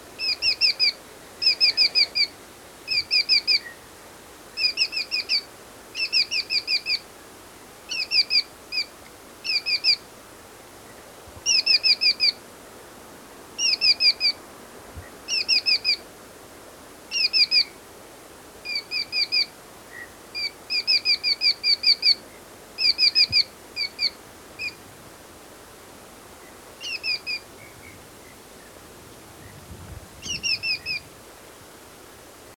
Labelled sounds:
Paramillo Tapaculo (Scytalopus canus)
- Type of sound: call